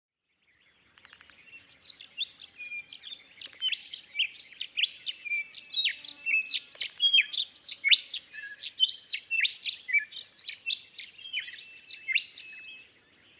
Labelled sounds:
Rufous Songlark (Cincloramphus mathewsi)
- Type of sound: song
- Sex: male
- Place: White Cliffs, Central Darling Shire Council, New South Wales, Australia
- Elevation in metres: 160
- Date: 2020-08-31 07:30